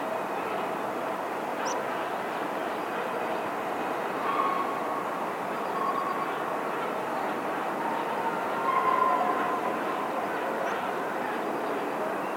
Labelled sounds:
Meadow Pipit (Anthus pratensis)
- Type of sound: flight call
- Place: Montpellier, Hérault, Occitanie, France
- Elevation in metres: 30
- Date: 2020-04-03 06:43